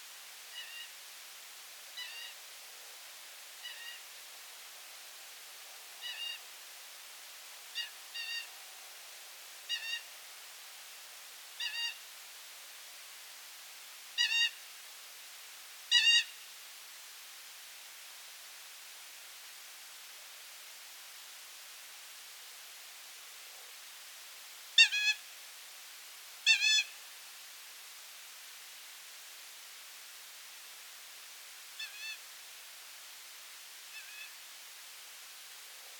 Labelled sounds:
Eurasian Coot (Fulica atra)
- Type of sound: nocturnal flight call